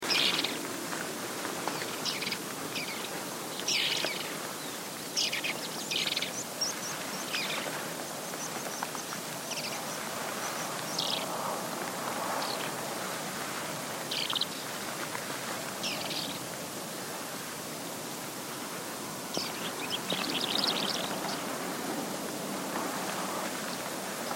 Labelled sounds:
Mediterranean Short-toed Lark (Alaudala rufescens)
- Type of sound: call, song
- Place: Belchite, Spain
- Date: 2012-01-03